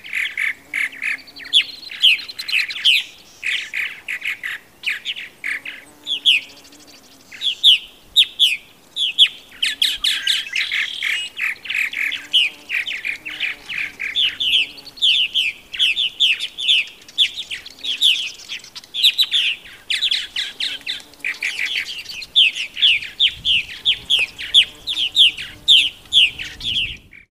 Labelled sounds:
Purple Martin (Progne subis)